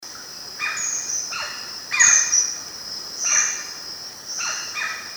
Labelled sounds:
Blue-eared Kingfisher (Alcedo meninting)
- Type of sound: flight call
- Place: Pasoh Forest Reserve, Negeri Sembilan, Malaysia
- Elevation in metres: 90
- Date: 1984-08-05 12:30
- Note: One flying along forest stream